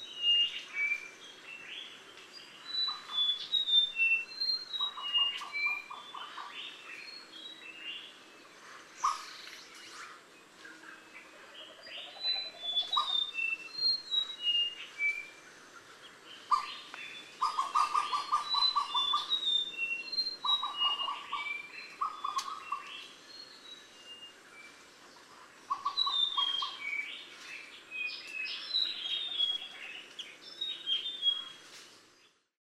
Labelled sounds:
Brown-throated Wattle-eye (Platysteira cyanea)
- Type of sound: song